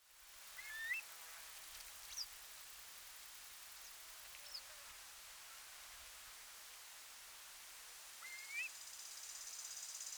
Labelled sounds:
Eurasian Curlew (Numenius arquata)
- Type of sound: flight call
- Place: Trizac, Cantal, Auvergne-Rhône-Alpes, France
- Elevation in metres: 1200
- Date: 2017-08-29 12:30